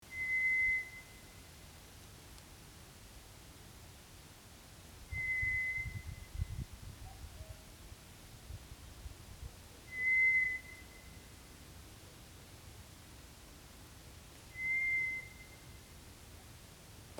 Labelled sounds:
White's Thrush (Zoothera aurea)
- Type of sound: call
- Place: Jinshitan, Dalian, Liaoning, China
- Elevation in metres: 50
- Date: 2014-06-12 20:30
- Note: Night whistle